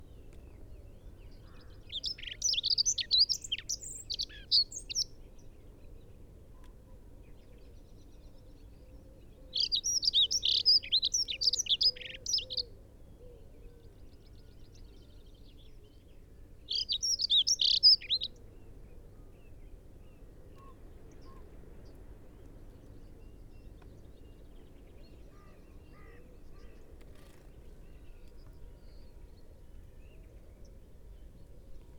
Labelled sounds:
Dunnock (Prunella modularis)
- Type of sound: song
- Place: Ryedale District (near West Lutton), North Yorkshire, England, United Kingdom
- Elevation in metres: 90
- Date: 2016-02-21 07:08